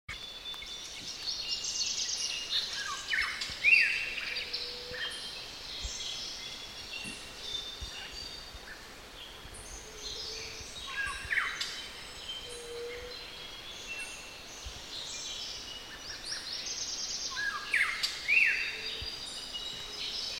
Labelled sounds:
Blue Mockingbird (Melanotis caerulescens)
- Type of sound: song
- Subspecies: caerulescens
- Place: Laguna La Maria, Colima, Mexico
- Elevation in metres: 1300
- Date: 2015-08-09 12:30